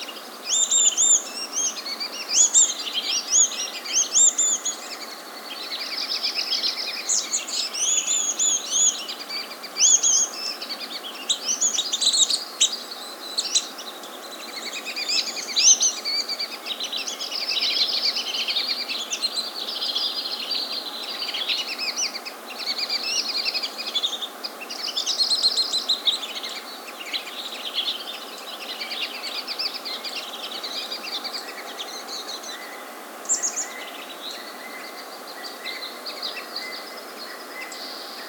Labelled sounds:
Pygmy Nuthatch (Sitta pygmaea)